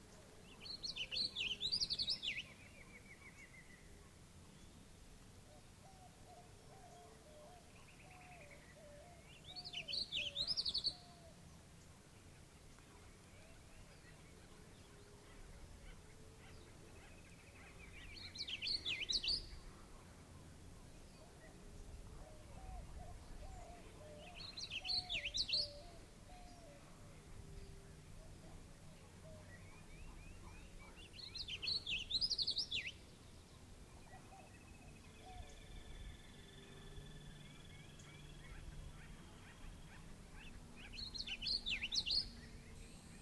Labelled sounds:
Warbling Vireo (Vireo gilvus)
- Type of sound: song
- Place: KM 3.4 on Provincia Road, near El Tuito, Jalisco, Mexico
- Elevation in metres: 916
- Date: 2010-05-20 8:51
- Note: first of two sequences from same individual